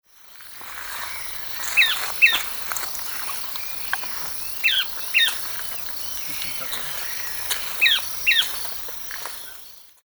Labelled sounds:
Black-hooded Antwren (Formicivora erythronotos)
- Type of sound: canto
- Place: Proximidades do Rio Mambucaba, Brazil
- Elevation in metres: 10
- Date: 2019-11-08 06:40